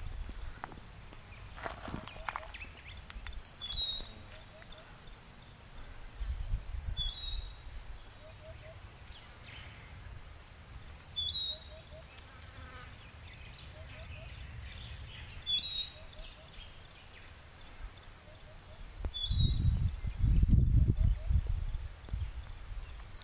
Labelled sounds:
Rufous-naped Lark (Mirafra africana)
- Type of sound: call